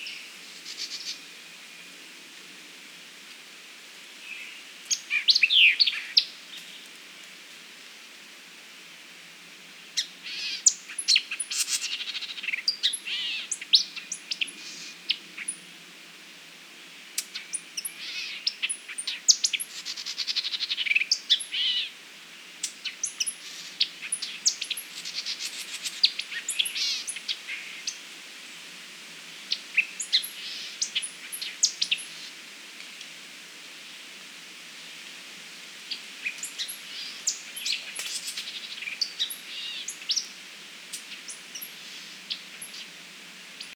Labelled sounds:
White-eyed Vireo (Vireo griseus)